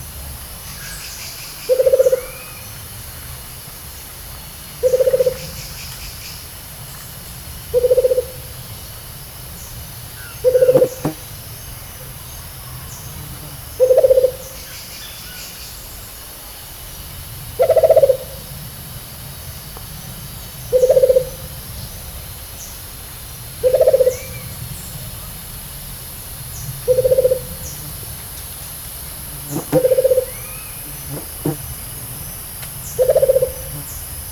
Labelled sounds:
Rufous-capped Motmot (Baryphthengus ruficapillus)
- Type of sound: call